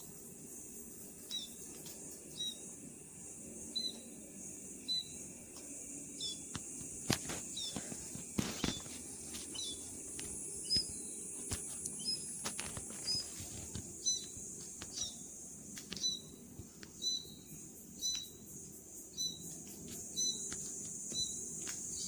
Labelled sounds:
Glossy Black Cockatoo (Calyptorhynchus lathami)
- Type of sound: begging call